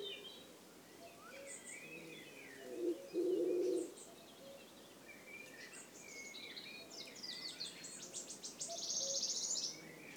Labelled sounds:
Common Wood Pigeon (Columba palumbus)
- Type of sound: song